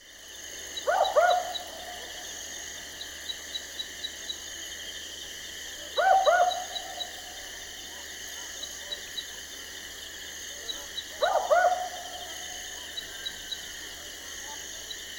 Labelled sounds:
Barking Owl (Ninox connivens)
- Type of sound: song
- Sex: female
- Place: Kakadu National Park (near Kakadu), Northern Territory, Australia
- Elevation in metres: 10
- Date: 2012-08-15 05:30